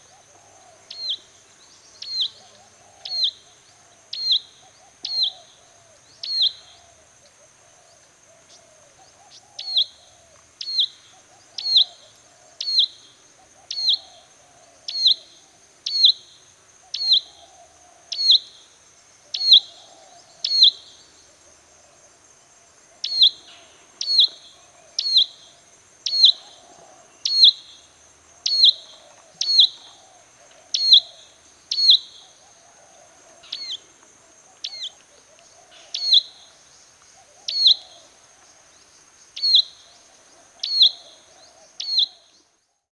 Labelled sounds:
Brown Prinia (Prinia polychroa)
- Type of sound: song